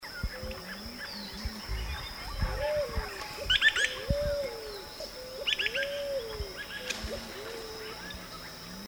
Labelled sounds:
Pied Plover (Hoploxypterus cayanus)
- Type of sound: song
- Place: Puerto Lopez, Meta, Colombia
- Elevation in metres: 170
- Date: 2013-03-06 12:30